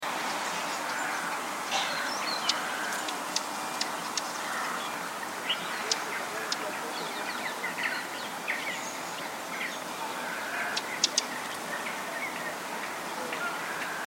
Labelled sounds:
Palestine Sunbird (Cinnyris osea)
- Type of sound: call
- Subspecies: osea
- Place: HaGalil HaElyon, North District, Israel
- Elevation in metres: 60
- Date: 2013-11-10 10:00